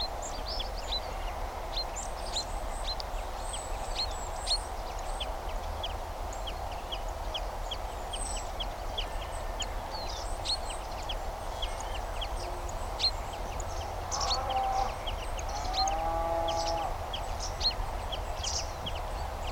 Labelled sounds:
Rustic Bunting (Emberiza rustica)
- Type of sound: call, flight call
- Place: Mörbylånga Municipality, Kalmar County, Sweden
- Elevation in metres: 0
- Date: 2023-09-27 07:45